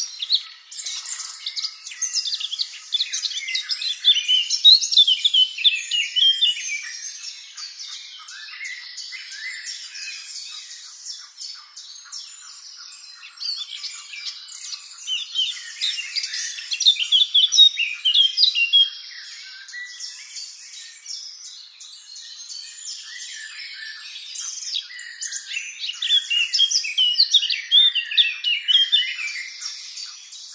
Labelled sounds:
Eurasian Blackcap (Sylvia atricapilla)
- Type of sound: song